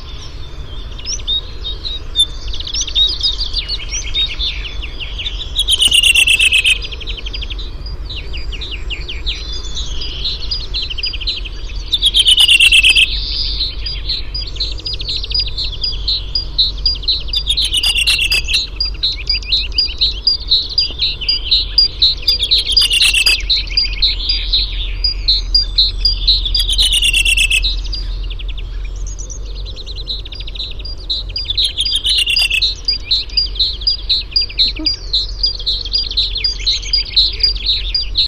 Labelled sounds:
Redwing (Turdus iliacus)
- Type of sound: song